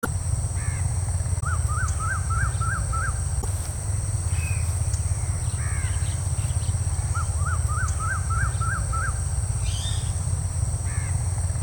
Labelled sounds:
Asian Koel (Eudynamys scolopaceus)
- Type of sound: song
- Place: Bardez (near Calangute), North Goa, Goa, India
- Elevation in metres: 10
- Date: 2013-12-01 05:30